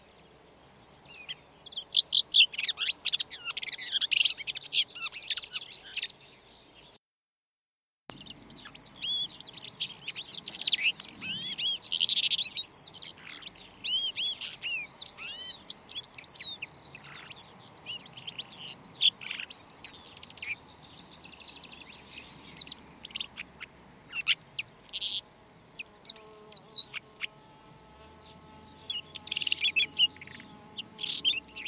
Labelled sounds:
Red-backed Shrike (Lanius collurio)